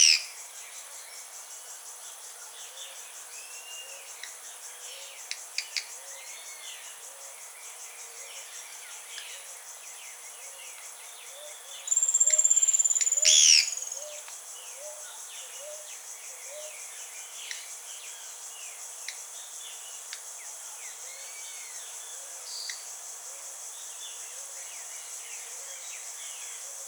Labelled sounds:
Pale-eyed Pygmy Tyrant (Atalotriccus pilaris)